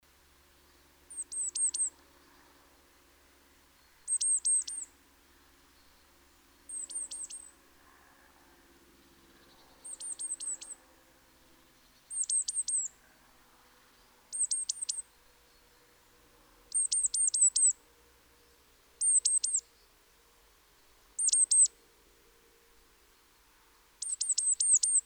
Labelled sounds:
Great Tit (Parus major)
- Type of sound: song
- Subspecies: major
- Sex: male
- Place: Warszawa (near Warsaw), Warszawa, Masovian Voivodeship, Poland
- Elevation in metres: 70
- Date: 2013-02-26 15:20
- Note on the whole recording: mimicry one from common motives of Blue Tit - especially on the beginning; 3 minutes after disturbing by Sparrow Hawk, bird with tendency to simple note sing